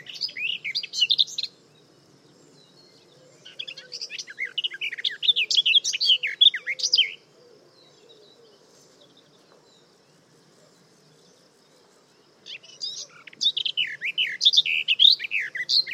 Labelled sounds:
Garden Warbler (Sylvia borin)
- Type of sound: song